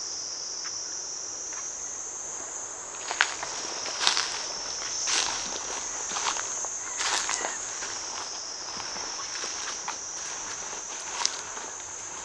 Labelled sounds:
Hoary-throated Barwing (Actinodura nipalensis)